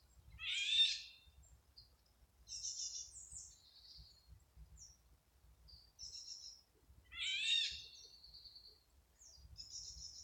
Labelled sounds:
Eurasian Golden Oriole (Oriolus oriolus)
- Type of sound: song